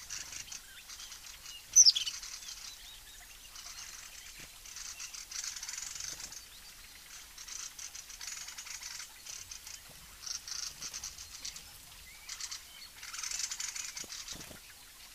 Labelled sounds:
Mistle Thrush (Turdus viscivorus)